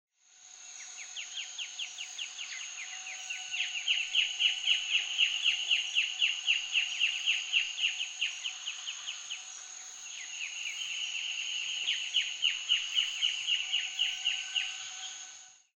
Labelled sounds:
Rufous-crowned Babbler (Malacopteron magnum)
- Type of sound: call
- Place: Deremakot forest reserve, Sabah, Borneo, Malaysia
- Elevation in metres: 200
- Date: 2017-02-07 17:30